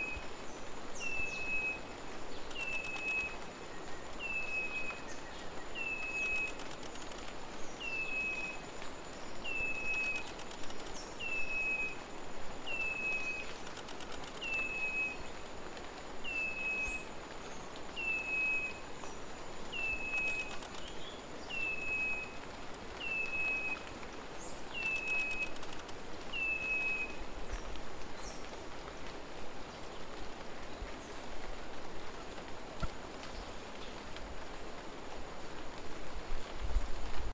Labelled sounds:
Slaty-capped Shrike-Vireo (Vireolanius leucotis)
- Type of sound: song